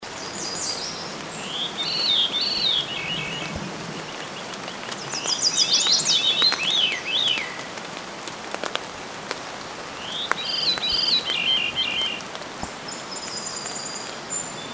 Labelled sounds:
Veery (Catharus fuscescens)
- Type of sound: call, song
- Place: Crigger Rd at Flatbrook, Stokes State Forest, Sussex Co., NJ, United States
- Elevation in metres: 250
- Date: 2012-05-15 13:20
- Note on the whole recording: Natural song from the same bird as in XC101885, unseen, but sounded about 2m up. At edge of mixed deciduous-hemlock forest by beaver swamp on Flat Brook. Light rain